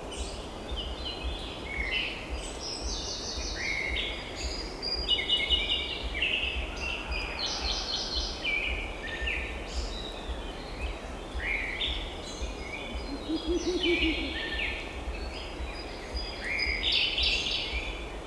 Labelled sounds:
Ural Owl (Strix uralensis)